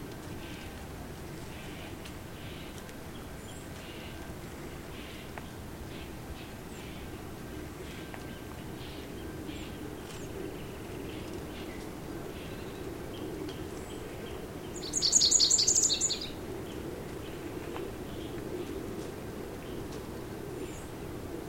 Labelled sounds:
Rufous-crowned Sparrow (Aimophila ruficeps)
- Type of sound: song